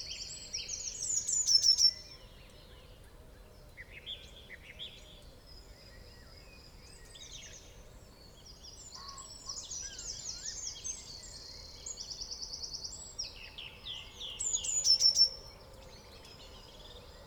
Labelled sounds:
Eurasian Blue Tit (Cyanistes caeruleus)
- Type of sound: song